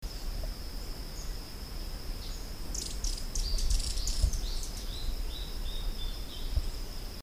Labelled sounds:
Violet-capped Woodnymph (Thalurania glaucopis)
- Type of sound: song
- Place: Salseiro, Vidal Ramos, Santa Catarina, Brazil
- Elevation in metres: 550
- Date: 2010-01-16